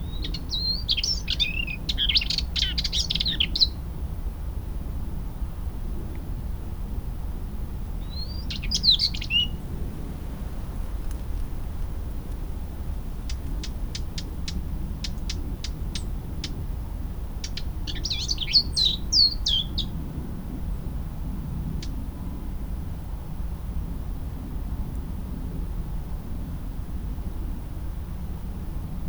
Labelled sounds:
Eastern Subalpine Warbler (Curruca cantillans)
- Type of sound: song